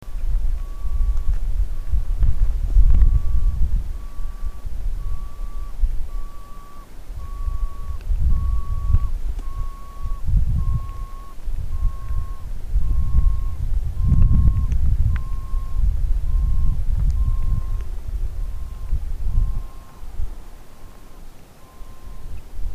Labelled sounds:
Eurasian Whimbrel (Numenius phaeopus)
- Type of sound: song?
- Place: Thingvellir, Iceland
- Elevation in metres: 100
- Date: 2011-07-22 14:00
- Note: A song (?) giving by a individual slowly gliding in large circle around its territory